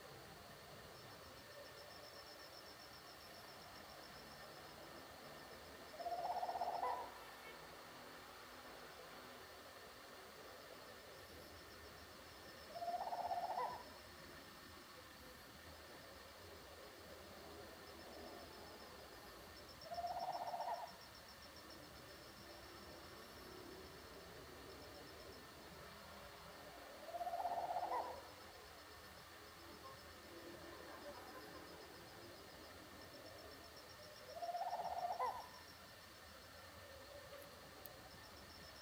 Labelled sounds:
Tropical Screech Owl (Megascops choliba)
- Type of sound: song